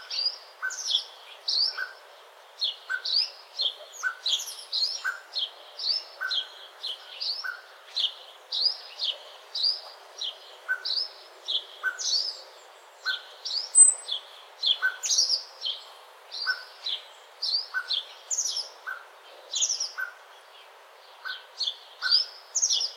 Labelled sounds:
House Sparrow (Passer domesticus)
- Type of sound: call